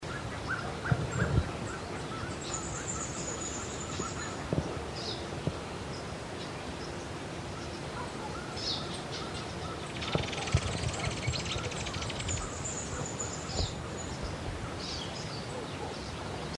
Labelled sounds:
Andean Guan (Penelope montagnii)
- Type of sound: song
- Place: Paramo de Sumapaz, Colombia
- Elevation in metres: 2500
- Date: 2009-07-08 08:00